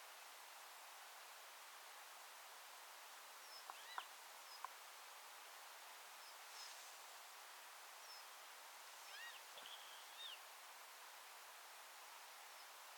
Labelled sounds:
Western Marsh Harrier (Circus aeruginosus)